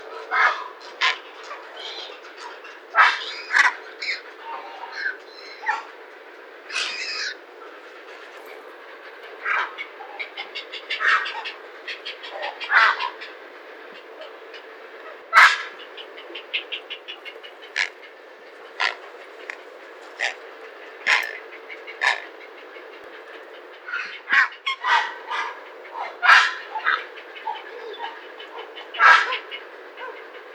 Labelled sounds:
Grey Heron (Ardea cinerea)
- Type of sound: begging call, call, flight call
- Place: Pineta della Feniglia, Ansedonia, Grosseto, Italy
- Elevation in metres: 0
- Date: 2012-03-16 17:30